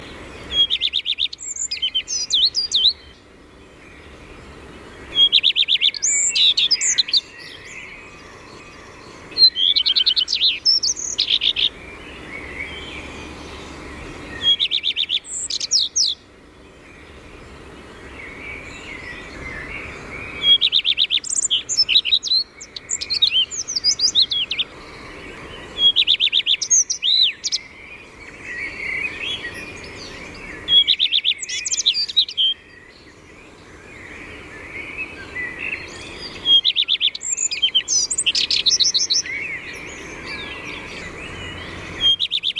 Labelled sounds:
Common Redstart (Phoenicurus phoenicurus)
- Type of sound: song
- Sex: male
- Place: Châtelaine, Geneva, Switzerland
- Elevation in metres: 420
- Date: 1995-06-07 04:45
- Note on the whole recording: male song with imitations